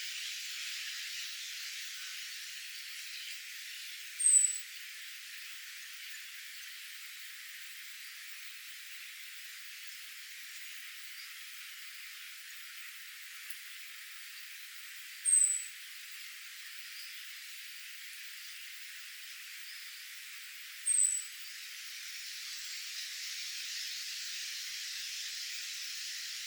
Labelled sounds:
European Robin (Erithacus rubecula)